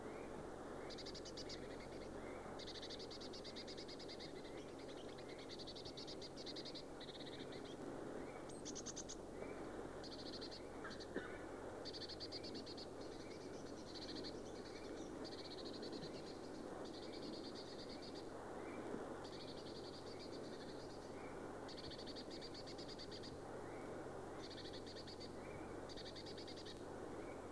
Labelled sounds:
Eurasian Blue Tit (Cyanistes caeruleus)
- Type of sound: alarm call
- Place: Båtfors, Uppland, Sweden
- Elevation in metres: 40
- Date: 1997-03-23 09:00